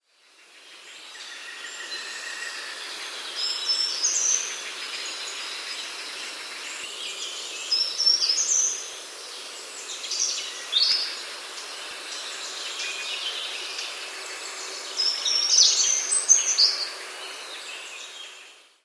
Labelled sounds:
Short-toed Treecreeper (Certhia brachydactyla)
- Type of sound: song
- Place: Vourey (Isere), France
- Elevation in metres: 185
- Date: 2006-03-05 09:00